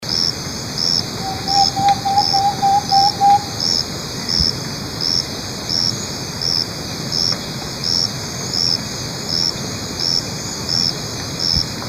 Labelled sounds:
Thrush-like Antpitta (Myrmothera campanisona)
- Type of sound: song
- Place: left bank of the Amazon River, Óbidos, Pará state, Brazil
- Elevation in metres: 45
- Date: 2009-01-17 8:05